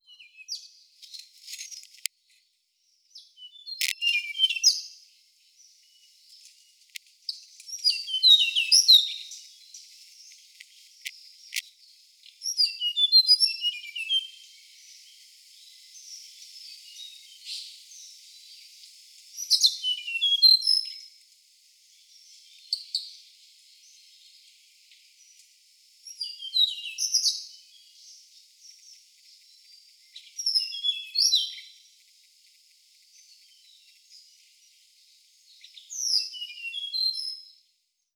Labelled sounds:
Tickell's Blue Flycatcher (Cyornis tickelliae)
- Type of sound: song
- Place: Kuttampuzha, Ernakulam, Kerala, India
- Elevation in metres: 50
- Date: 2017-11-22 08:30